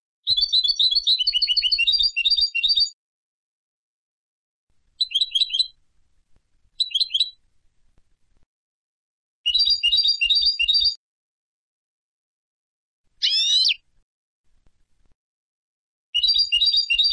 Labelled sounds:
European Goldfinch (Carduelis carduelis)
- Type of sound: song